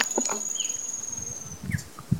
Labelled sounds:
White-wedged Piculet (Picumnus albosquamatus)
- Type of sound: song
- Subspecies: guttifer
- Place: Botumirim, Minas Gerais, Brazil
- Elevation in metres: 950
- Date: 2018-08-10 10:00